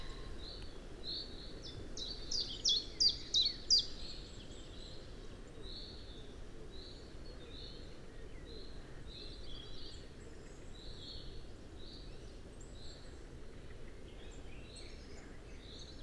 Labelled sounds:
Common Chiffchaff (Phylloscopus collybita)
- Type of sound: song
- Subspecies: collybita
- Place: Ryedale District, (near West Lutton), North Yorkshire, England, United Kingdom
- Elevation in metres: 100
- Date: 2019-04-09 06:39